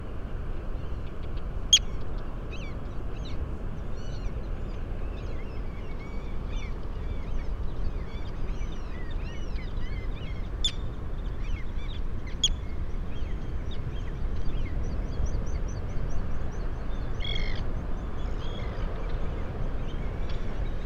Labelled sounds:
Arctic Tern (Sterna paradisaea)
- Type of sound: flight call
- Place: Tory Island, County Donegal, County Donegal, Ireland
- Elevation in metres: 10
- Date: 2021-06-05 13:00